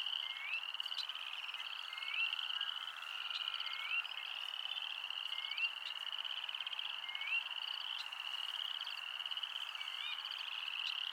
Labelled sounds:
Sora (Porzana carolina)
- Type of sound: song